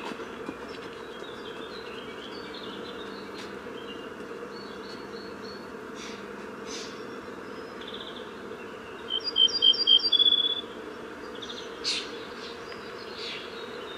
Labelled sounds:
Ortolan Bunting (Emberiza hortulana)
- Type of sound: song